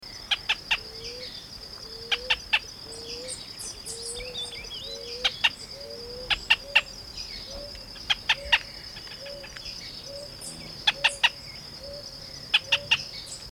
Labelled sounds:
Pinto's Spinetail (Synallaxis infuscata)
- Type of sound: call
- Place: Usina Serra Grande, Alagoas, Brazil
- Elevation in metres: 360
- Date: 2006-08-21 16:50